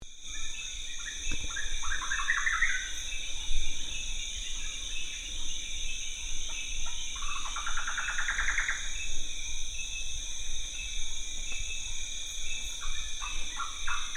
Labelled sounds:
Western Nicator (Nicator chloris)
- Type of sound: call
- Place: Chimpanzee Camp, Korup National Park, Cameroon
- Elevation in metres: 160
- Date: 2015-03-14 06:55
- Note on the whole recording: Calling in the subcanopy above trail in primary rainforest